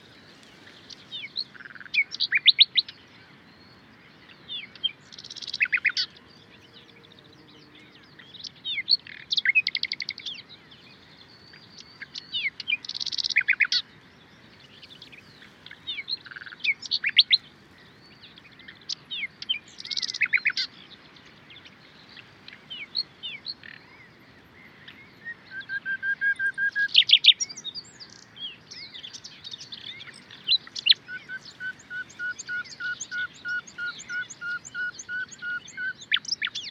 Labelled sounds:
Common Nightingale (Luscinia megarhynchos)
- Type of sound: song